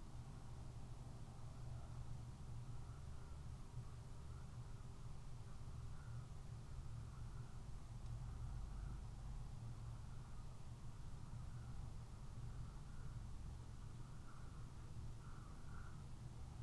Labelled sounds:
Tawny Owl (Strix aluco)
- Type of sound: call